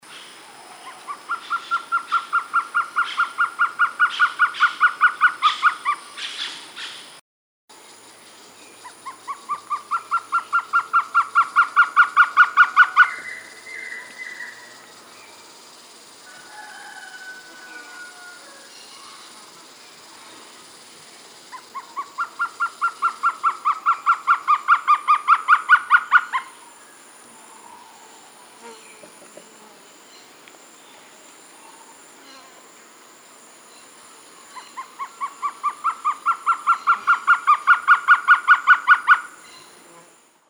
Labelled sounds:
Blue-crowned Trogon (Trogon curucui)
- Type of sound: song
- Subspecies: peruvianus
- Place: Reserva Extrativista Alto Juruá. Foz do Breu, Brazil
- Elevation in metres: 230
- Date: 1999-09-10 13:30
- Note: Edge of humid forest. Male. Natural and after playback